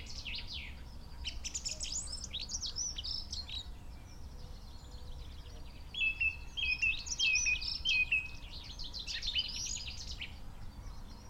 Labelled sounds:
Common Chaffinch (Fringilla coelebs)